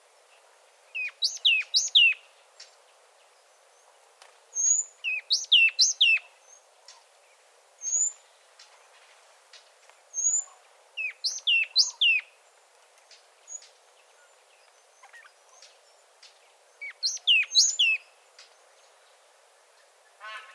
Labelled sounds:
White-naped Tit (Machlolophus nuchalis)
- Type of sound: song
- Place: Nakhatrana Nana, Kutch, Gujarat, India
- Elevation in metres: 170
- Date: 2019-01-06 08:00